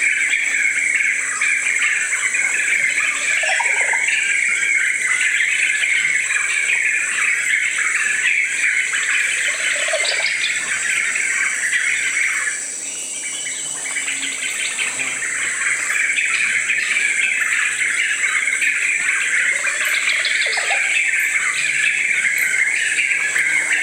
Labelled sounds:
White-fronted Nunbird (Monasa morphoeus)
- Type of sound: call